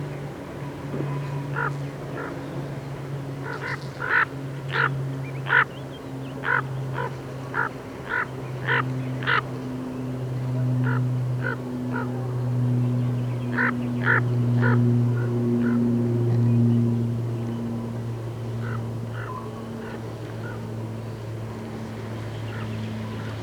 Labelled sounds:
Northern Raven (Corvus corax)
- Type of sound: call, flight call
- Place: Prémanon, Jura, Bourgogne Franche-Comté, France
- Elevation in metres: 1200
- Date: 2018-06-27 06:30